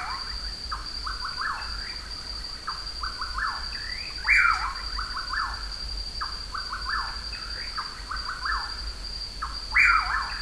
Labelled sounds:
Pauraque (Nyctidromus albicollis)
- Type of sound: song